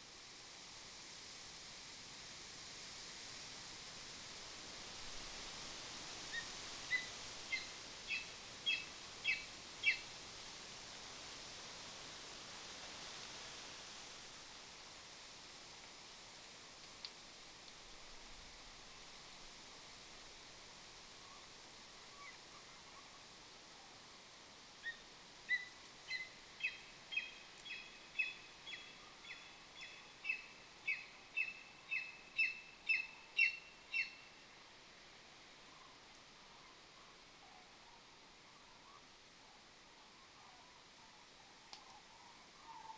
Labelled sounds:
Greater Spotted Eagle (Clanga clanga)